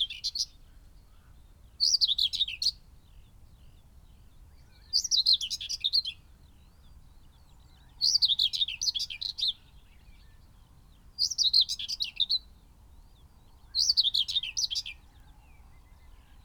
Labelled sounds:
Common Whitethroat (Curruca communis)
- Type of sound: song